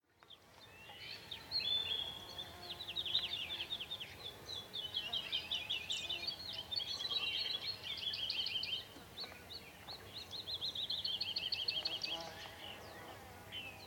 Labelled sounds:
Woodlark (Lullula arborea)
- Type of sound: song
- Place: Campo Arañuelo (near Toril, Cáceres), Cáceres, Extremadura, Spain
- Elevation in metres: 260
- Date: 2022-09-11 10:30